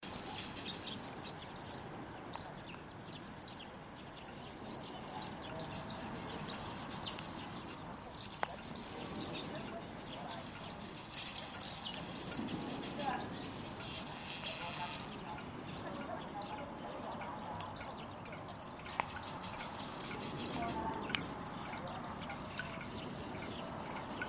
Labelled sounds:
Southern Red Bishop (Euplectes orix)
- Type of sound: call, song
- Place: Bujumbura, Buterere, Bujumbura Mairie, Burundi
- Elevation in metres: 800
- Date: 2013-04-17 18:30
- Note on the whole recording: Same flock as previous recording. More than 20 males with many females flocking in a patch of reed approximately 40X50 metres. 70 metres fromLake Tanganyika shoreline